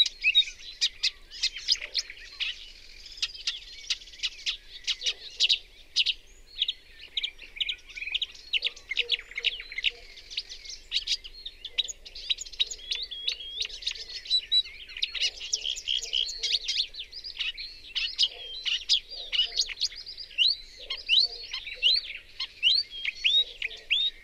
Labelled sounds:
Marsh Warbler (Acrocephalus palustris)
- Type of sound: song